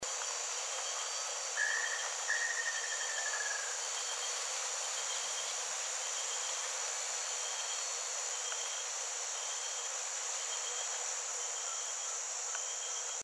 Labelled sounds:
Small-billed Tinamou (Crypturellus parvirostris)
- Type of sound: short song
- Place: S Pocone on Transpantaneira, Mato Grosso, Brazil
- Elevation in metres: 115
- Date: 2011-02-21 08:25
- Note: Response to playback from an unseen bird on a small tree island amid flooded cerrado